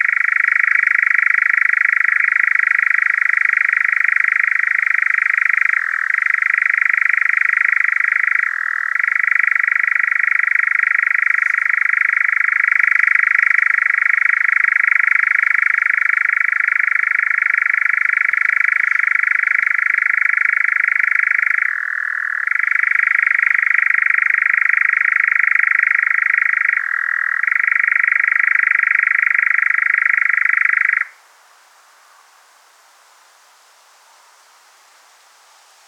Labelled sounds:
European Nightjar (Caprimulgus europaeus)
- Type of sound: song